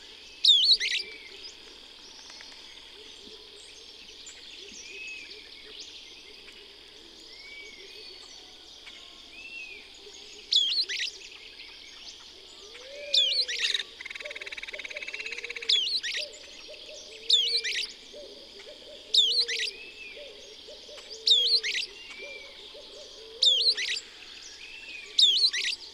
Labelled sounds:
Sulphur-bellied Flycatcher (Myiodynastes luteiventris)
- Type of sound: dawn song